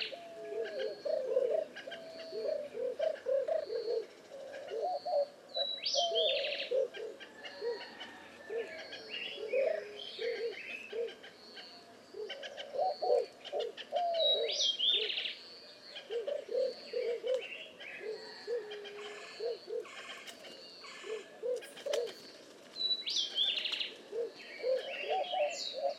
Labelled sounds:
Russet-crowned Motmot (Momotus mexicanus)